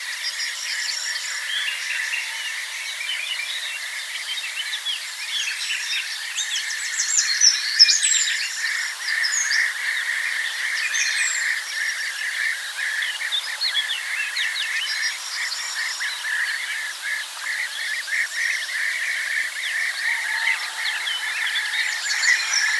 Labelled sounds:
European Bee-eater (Merops apiaster)
- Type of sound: flight call
- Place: Hotel El Horcajo (near Montecorto), Málaga, Andalusia, Spain
- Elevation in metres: 440
- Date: 2023-04-21 07:30